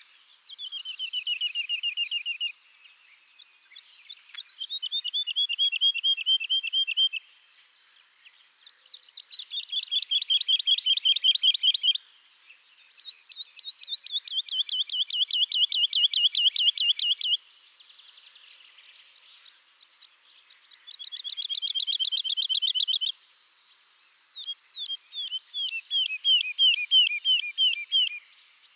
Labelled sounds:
Woodlark (Lullula arborea)
- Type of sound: song